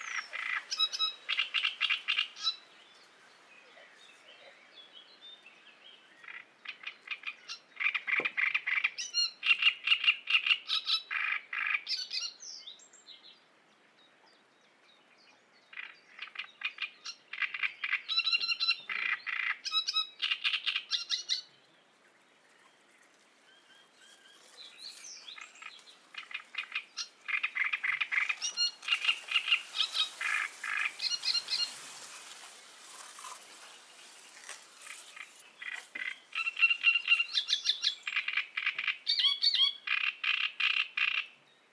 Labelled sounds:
Great Reed Warbler (Acrocephalus arundinaceus)
- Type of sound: song